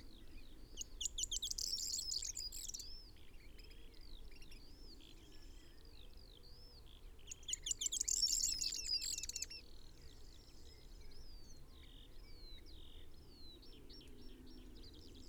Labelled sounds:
Corn Bunting (Emberiza calandra)
- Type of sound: song